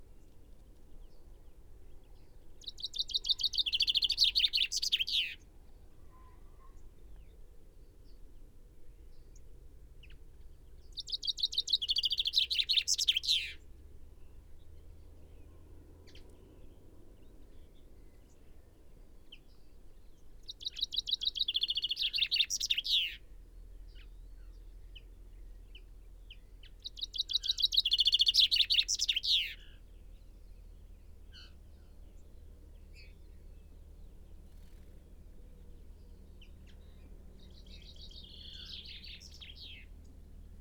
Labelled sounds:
Common Chaffinch (Fringilla coelebs)
- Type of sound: song
- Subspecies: coelebs
- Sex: male
- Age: adult
- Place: Ryedale District (near Helperthorpe), North Yorkshire, England, United Kingdom
- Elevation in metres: 90
- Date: 2020-03-31 06:32
- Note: Chaffinch song ... dpa 4060s in parabolic to MixPre3 ... not filtered ... background noise